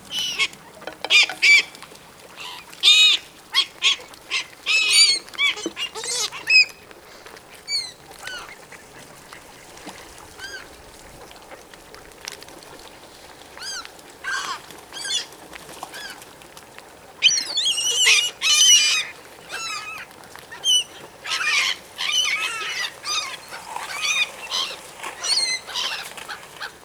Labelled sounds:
Common Gull (Larus canus)
- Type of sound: call
- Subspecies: canus
- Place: Vác, Vác District, Pest County, Hungary
- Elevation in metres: 100
- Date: 2012-02-12 11:00
- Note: Not modified. On the ice-covered bank of the river Danube. Most of the crackling noise comes from the ice drifting on the river. We were feeding bits of bread to the birds to attract them